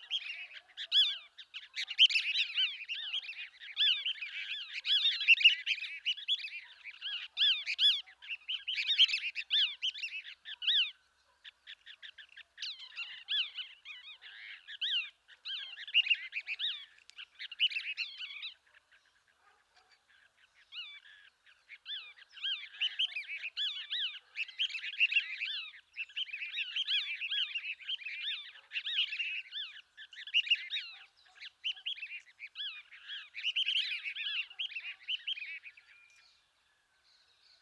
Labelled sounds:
Cassin's Kingbird (Tyrannus vociferans)
- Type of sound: song